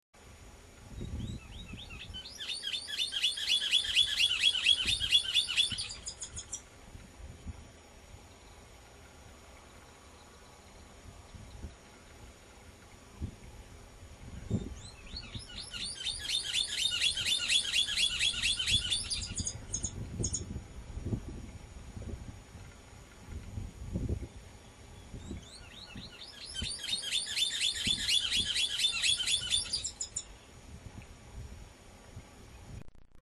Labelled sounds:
Scimitar-billed Woodcreeper (Drymornis bridgesii)
- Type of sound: duet, song
- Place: Barrancas, Lavalleja, Uruguay
- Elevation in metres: 00
- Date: 2008-08-16 16:15